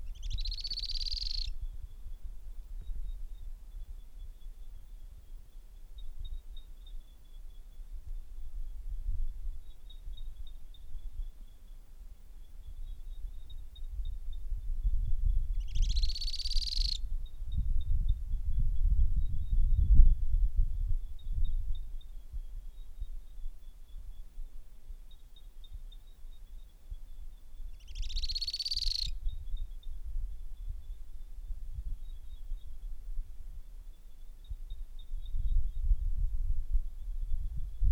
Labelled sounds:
Streak-backed Canastero (Asthenes wyatti)
- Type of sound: song